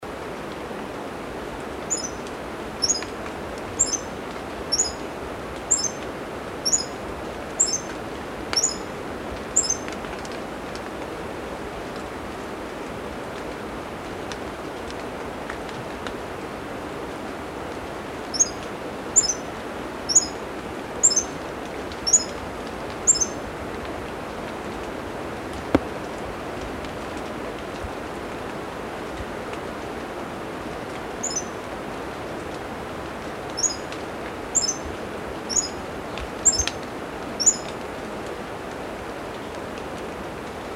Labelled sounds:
Streak-necked Flycatcher (Mionectes striaticollis)
- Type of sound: song
- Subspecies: columbianus
- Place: Zamora-Chinchipe: Reserva Tapichalaca, near Q. Cristopher Parson, Ecuador
- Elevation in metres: 2000
- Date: 2004-02-07 10:45